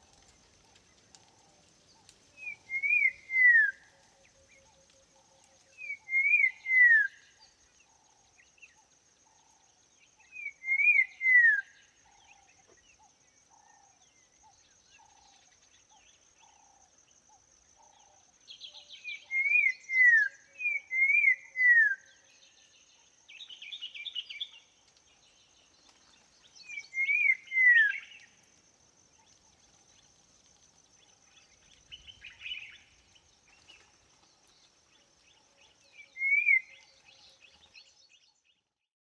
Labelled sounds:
Black-crowned Tchagra (Tchagra senegalus)
- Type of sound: song